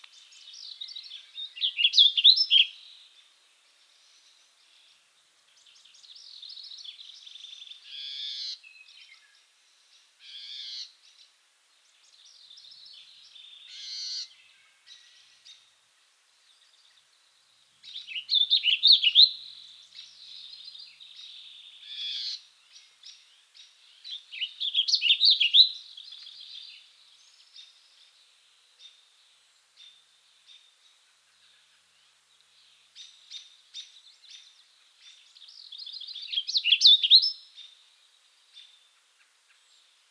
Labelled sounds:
Warbling Vireo (Vireo gilvus)
- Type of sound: call, song
- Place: Zapata Ranch, Alamosa County, Colorado, United States
- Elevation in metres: 2400
- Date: 2016-06-02 12:32
- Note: "Western" Warbling-Vireo singing around the headquarters area of the Zapata Ranch, Alamosa County, Colorado